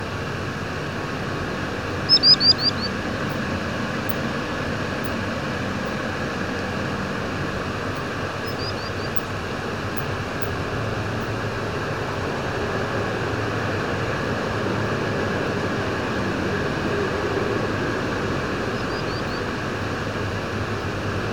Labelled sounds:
Common Sandpiper (Actitis hypoleucos)
- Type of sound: nocturnal flight call
- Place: IJsselstein, IJsselstein, Utrecht, Netherlands
- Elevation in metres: 0
- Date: 2021-08-25 23:40